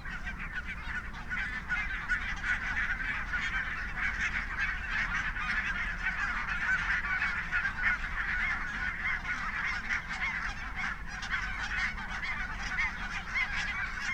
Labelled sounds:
Barnacle Goose (Branta leucopsis)